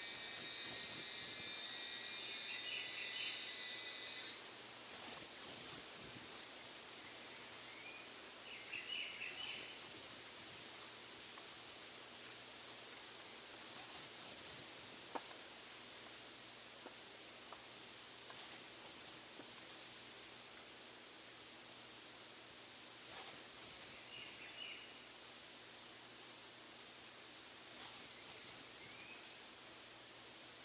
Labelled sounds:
Half-collared Sparrow (Arremon semitorquatus)
- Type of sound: song